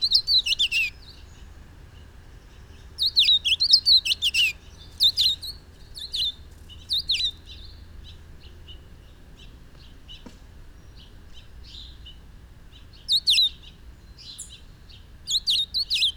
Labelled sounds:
House Finch (Haemorhous mexicanus)